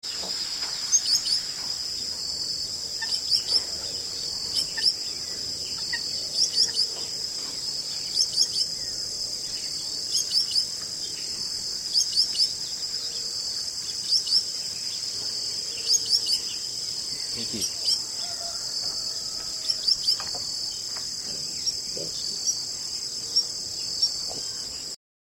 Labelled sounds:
Solitary Sandpiper (Tringa solitaria)
- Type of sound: call
- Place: Campo Mourão, estado do Paraná., Brazil
- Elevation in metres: 500
- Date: 2017-01-11 07:30